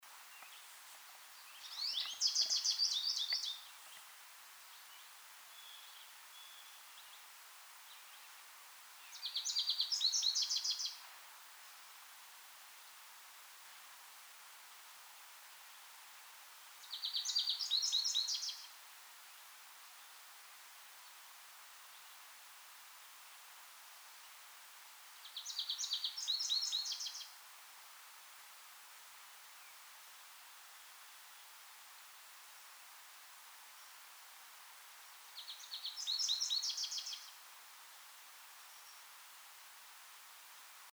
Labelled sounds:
American Goldfinch (Spinus tristis)
- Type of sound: song
- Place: Stony Creek Metropark, Macomb County, Michigan, United States
- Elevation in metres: 240
- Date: 2016-06-29 11:30